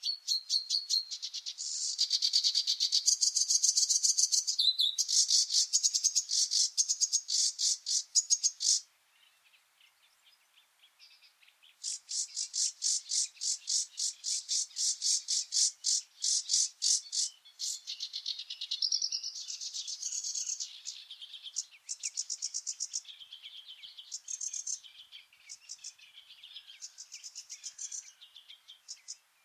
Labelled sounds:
Sedge Warbler (Acrocephalus schoenobaenus)
- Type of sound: song